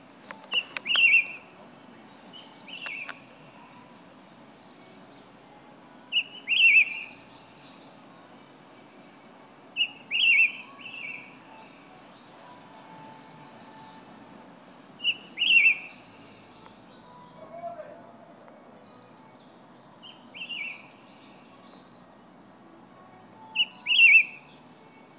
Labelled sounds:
White-whiskered Laughingthrush (Trochalopteron morrisonianum)
- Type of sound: song
- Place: Renai Township, Nantou County, Taiwan
- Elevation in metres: 3000
- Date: 2013-05-29 09:30